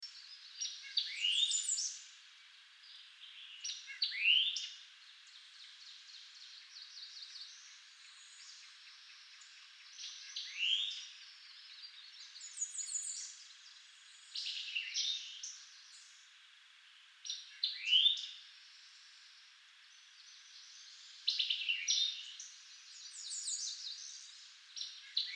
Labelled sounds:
White-eyed Vireo (Vireo griseus)
- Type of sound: song
- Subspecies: griseus
- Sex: male
- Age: adult
- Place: Pulltite Campground, Ozark National Scenic Riverways, Missouri, United States
- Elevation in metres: 240
- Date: 2023-05-22 09:02
- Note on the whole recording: different from any recorded before; moving along 4-8 m up; short song or song phrases; interval shortened at 0:32 to removed partial annotation, louder and clearer (A) after 0:38